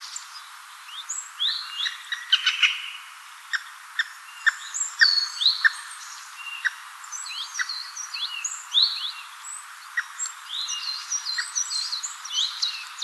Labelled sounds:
Grey-headed Woodpecker (Picus canus)
- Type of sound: call
- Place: Augsburg, Siebentischwald, east of past Behringer Hof, Germany
- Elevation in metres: 500
- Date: 2013-09-24 08:00